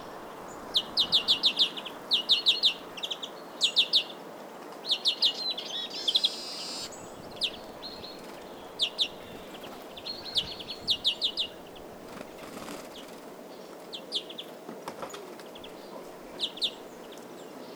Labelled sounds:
European Greenfinch (Chloris chloris)
- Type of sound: call